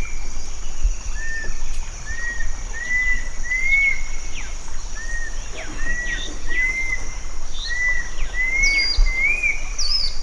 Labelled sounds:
Cinnamon Attila (Attila cinnamomeus)
- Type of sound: song